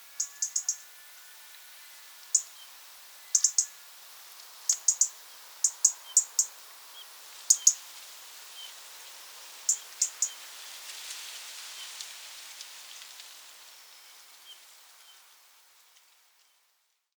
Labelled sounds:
European Robin (Erithacus rubecula)
- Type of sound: alarm call